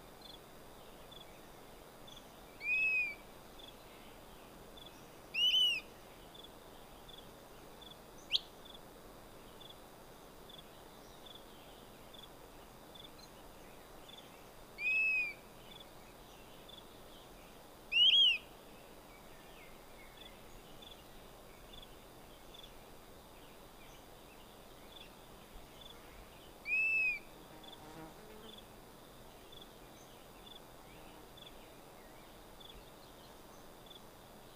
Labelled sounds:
Dusky-capped Flycatcher (Myiarchus tuberculifer)
- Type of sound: call